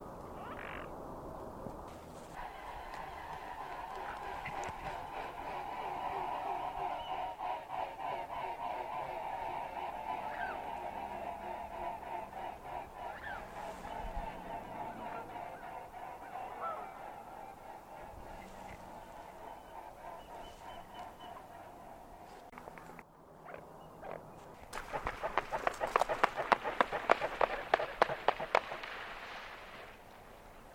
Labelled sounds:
Mute Swan (Cygnus olor)
- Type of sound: call
- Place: Turners Falls Canal, Massachusetts, United States
- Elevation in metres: 488